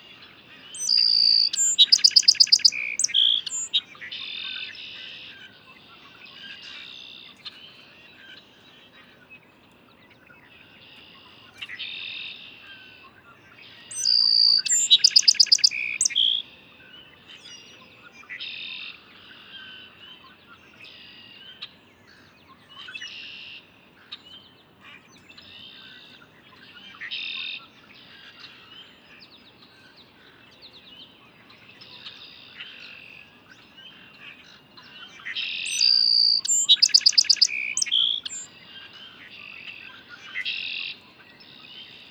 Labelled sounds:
Song Sparrow (Melospiza melodia)
- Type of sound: song